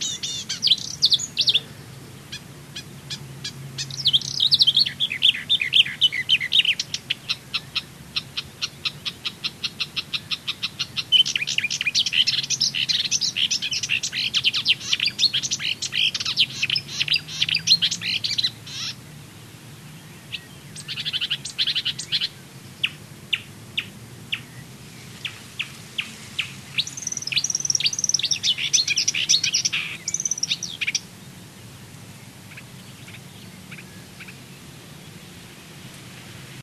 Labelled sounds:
Marsh Warbler (Acrocephalus palustris)
- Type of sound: song